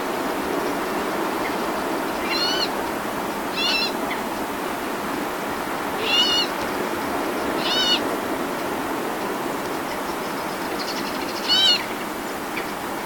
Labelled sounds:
Water Rail (Rallus aquaticus)
- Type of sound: alarm call